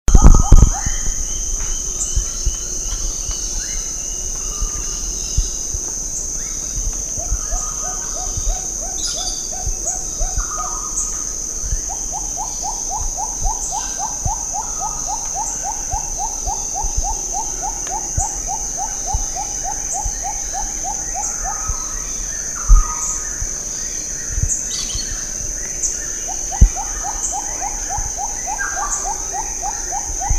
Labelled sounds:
Amboyna Cuckoo-Dove (Macropygia amboinensis)
- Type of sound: song
- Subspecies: amboinensis
- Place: Bara Village, Buru, Moluccas, Indonesia
- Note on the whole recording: Recorded in October 2012 by James Eaton